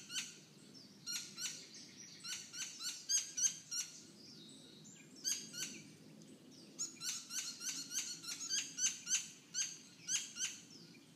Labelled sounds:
Gila Woodpecker (Melanerpes uropygialis)
- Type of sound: call